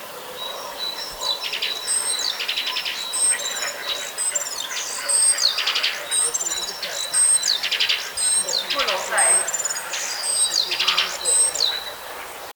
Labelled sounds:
Great Tit (Parus major)
- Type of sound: song, ultra-cristallized song
- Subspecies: major
- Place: Leipzig, Germany
- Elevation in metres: 120
- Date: 2007-02-21 09:00